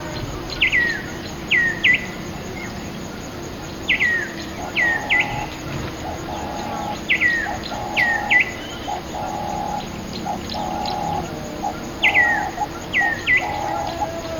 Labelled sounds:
Ring-necked Dove (Streptopelia capicola)
- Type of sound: dawn song, song
- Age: adult
- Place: Ruaha Hilltop Lodge, Iringa Region, Tanzania
- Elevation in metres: 1000
- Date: 2018-12-31 06:00
- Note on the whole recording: Overnight recording Zoom H6 and EM-172